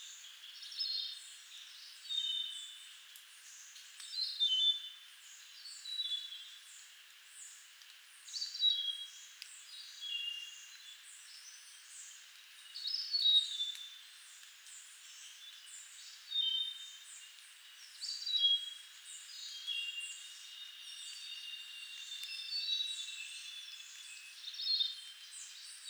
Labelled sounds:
Russet Nightingale-Thrush (Catharus occidentalis)
- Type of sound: song